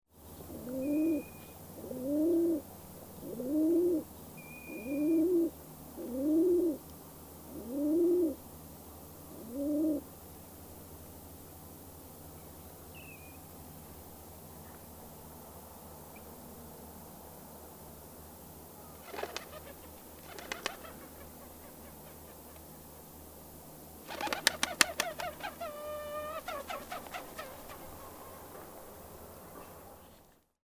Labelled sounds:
Rock Dove (Columba livia)
- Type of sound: call, wing noise
- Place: Dell City and surrounding agriculture area, Hudspeth County, Texas, United States
- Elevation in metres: 1100
- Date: 2017-12-22 09:28